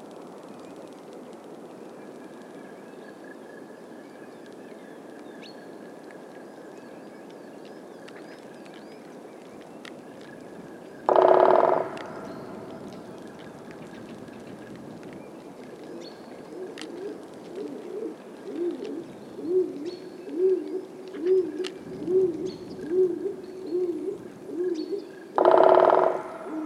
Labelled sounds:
Stock Dove (Columba oenas)